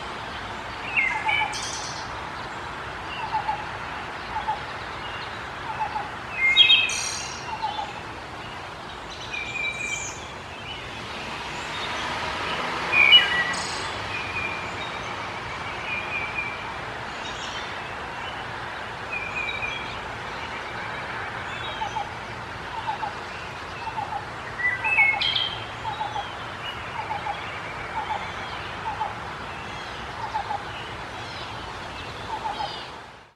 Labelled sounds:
Black-billed Cuckoo (Coccyzus erythropthalmus)
- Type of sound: song